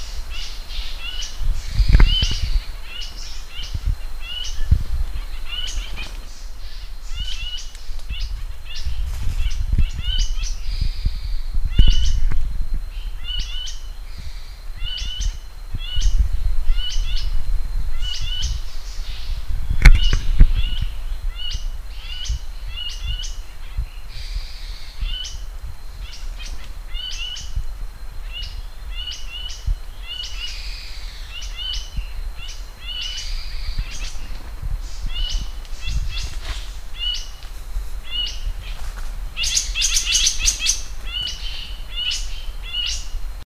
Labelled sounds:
Olive Bulbul (Iole viridescens)
- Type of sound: call